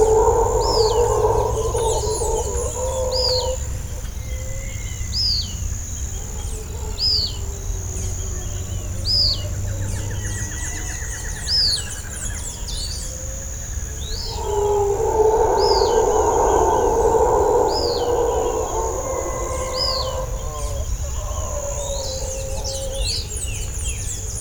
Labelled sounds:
Greenish Elaenia (Myiopagis viridicata)
- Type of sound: song